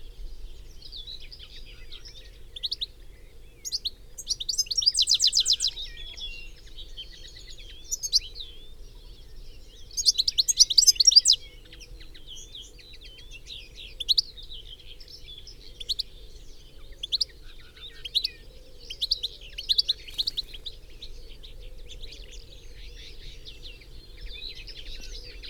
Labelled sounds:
European Goldfinch (Carduelis carduelis)